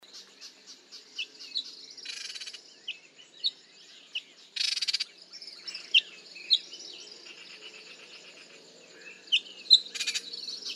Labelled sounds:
Streak-backed Oriole (Icterus pustulatus)
- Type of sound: dawn song
- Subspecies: microstictus
- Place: Los Hornos, Cajeme, Sonora, Mexico
- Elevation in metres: 40
- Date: 2018-07-18 05:14
- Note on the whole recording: adult male; the quality of some of the notes is atypical to me, more House-Finch-like; from just under the canopy of a 7-8 m tree